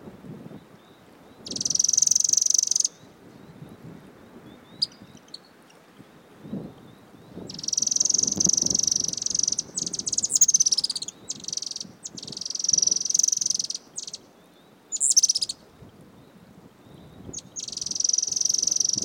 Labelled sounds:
Chestnut-winged Cinclodes (Cinclodes albidiventris)